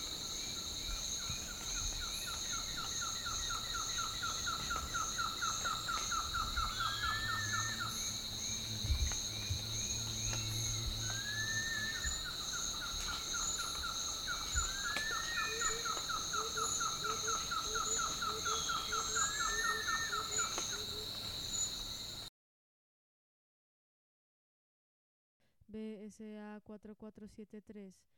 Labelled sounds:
Green-backed Trogon (Trogon viridis)